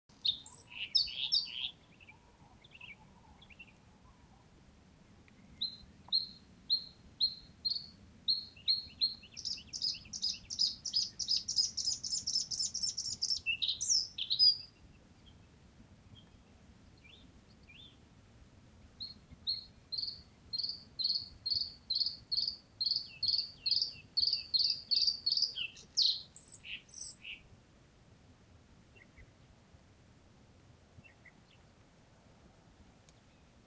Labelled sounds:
Bluethroat (Luscinia svecica)
- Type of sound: song
- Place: Brandenburg (near Storkow (Mark)), Brandenburg, Germany
- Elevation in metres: 40
- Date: 2017-04-20 20:52